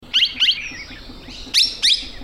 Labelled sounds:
Plum-headed Parakeet (Psittacula cyanocephala)
- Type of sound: call
- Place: sattal, India
- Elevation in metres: 1400
- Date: 2016-03-18 07:00